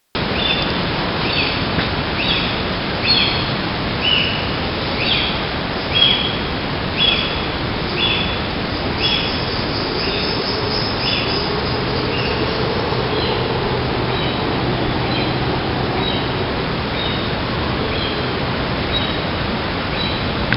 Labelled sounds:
Black-and-white Hawk-Eagle (Spizaetus melanoleucus)
- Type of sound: flight call
- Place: Montaña de Sorte, Bruzual, Yaracuy, Venezuela
- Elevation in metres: 600
- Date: 2019-02-11 17:01
- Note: Tarde soleada de época de sequía en el bosque siempreverde